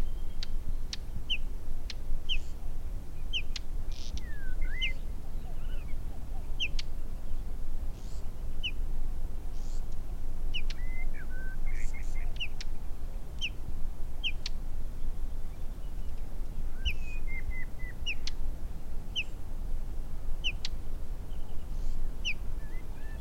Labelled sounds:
Whinchat (Saxicola rubetra)
- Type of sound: alarm call